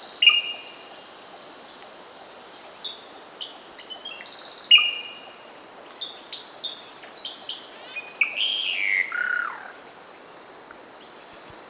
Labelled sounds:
Hair-crested Drongo (Dicrurus hottentottus)
- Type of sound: song